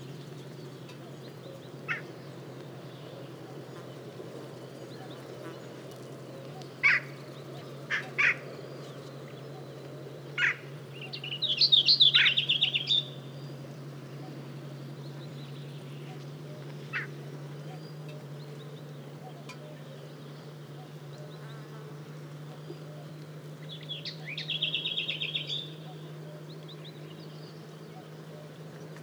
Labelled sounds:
Lesser Whitethroat (Curruca curruca)
- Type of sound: song